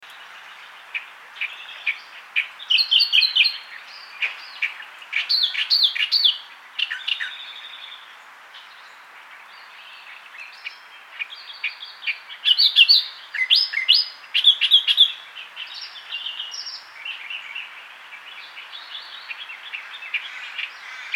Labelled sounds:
Australian Reed Warbler (Acrocephalus australis)
- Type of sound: call
- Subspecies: australis
- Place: Lake Wendouree, Ballarat City, Victoria, Australia
- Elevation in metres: 440
- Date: 2015-10-16 15:12